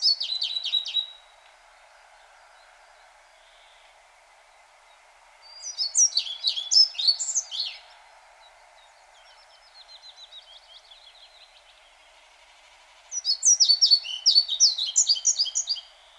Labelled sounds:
European Pied Flycatcher (Ficedula hypoleuca)